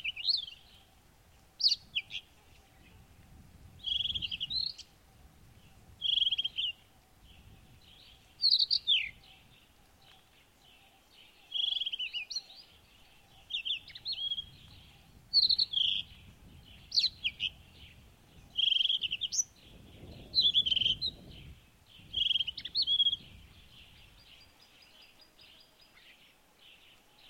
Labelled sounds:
Rufous-tailed Scrub Robin (Cercotrichas galactotes)
- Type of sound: song